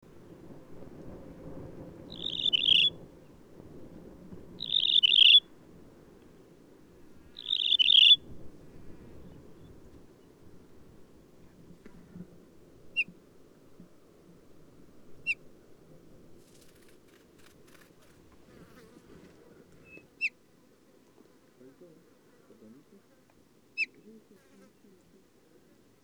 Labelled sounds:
Desert Lark (Ammomanes deserti)
- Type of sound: song
- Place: Tata, Guelmim-Es Semara, Morocco
- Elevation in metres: 460
- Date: 2000-03-03 15:30